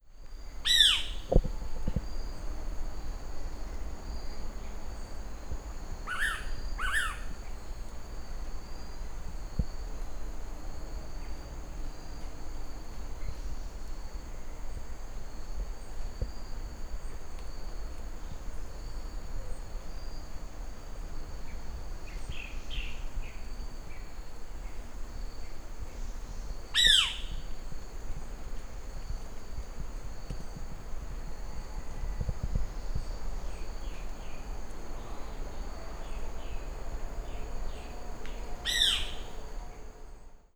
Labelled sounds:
Blue-winged Pitta (Pitta moluccensis)
- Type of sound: call
- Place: Taman Negara National Park, Pahang, Malaysia
- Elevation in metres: 110
- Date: 2022-12-21 11:30
- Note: Calling to speculative playback along trail from resort to canopy walkway. Came in very close but not seen